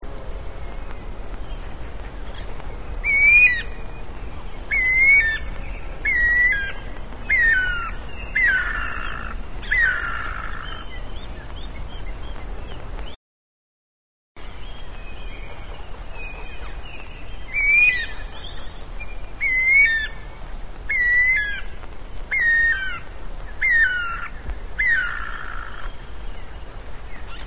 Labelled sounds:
Guira Cuckoo (Guira guira)
- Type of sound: song
- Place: Estancia Las Madres, Santa Cruz, Bolivia
- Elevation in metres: 500
- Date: 1994-03-10 9:00
- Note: Consists of two parts. The intervening 25 seconds are left out. Recorder noise!